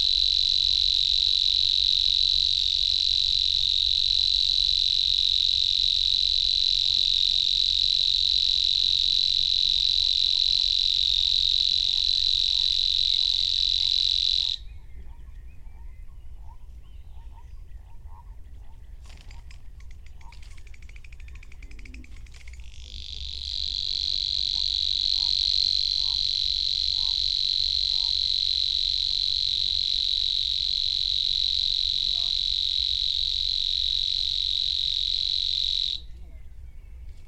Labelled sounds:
Savi's Warbler (Locustella luscinioides)
- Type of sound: song